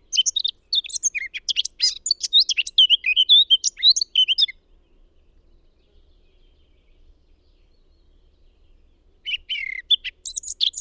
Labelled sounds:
Eurasian Blackcap (Sylvia atricapilla)
- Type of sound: song